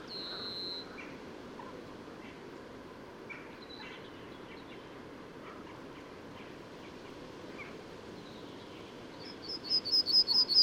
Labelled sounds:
Pine Bunting (Emberiza leucocephalos)
- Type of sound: song